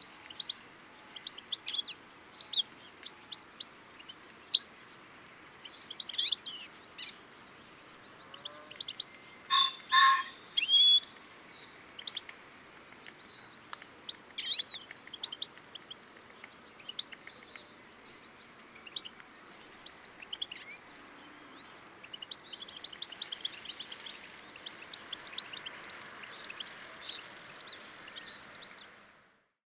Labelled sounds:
European Goldfinch (Carduelis carduelis)